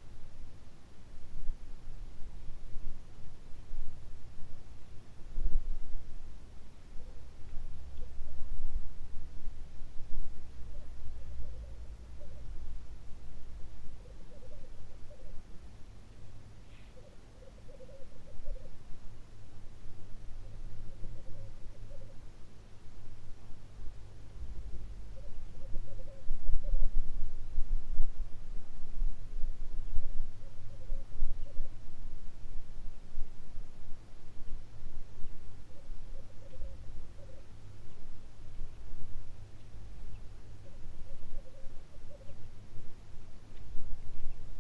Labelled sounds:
Black Grouse (Lyrurus tetrix)